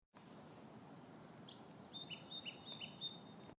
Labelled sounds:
Bewick's Wren (Thryomanes bewickii)
- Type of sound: song
- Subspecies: calophonus
- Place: Mercer Island, King County, Washington, United States
- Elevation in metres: 110
- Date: 2015-01-12 08:36
- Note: Singing in the bush; an amusing Ovenbird-like song. I've heard many other Bewick's Wrens singing this same song variant on Mercer Island; perhaps a unique local song variant?